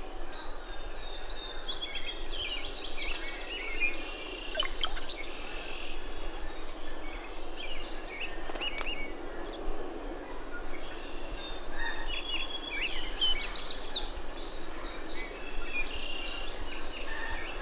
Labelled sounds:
Brown-headed Cowbird (Molothrus ater)